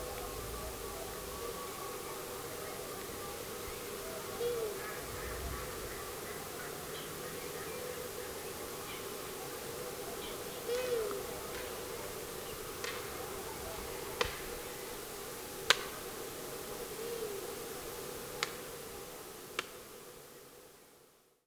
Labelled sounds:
Long-eared Owl (Asio otus)